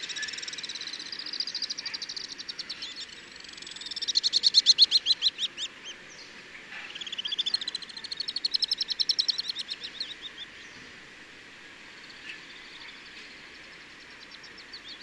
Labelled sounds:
Alpine Swift (Tachymarptis melba)
- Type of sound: flight call